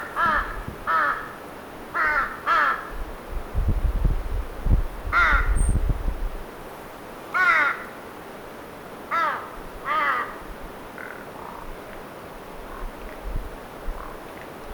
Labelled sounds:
Large-billed Crow (Corvus macrorhynchos)
- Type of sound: call
- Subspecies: colonorum
- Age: adult
- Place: Taiwan, Chiayi County, Taiwan Province
- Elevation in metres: 3500
- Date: 2019-06-20 10:28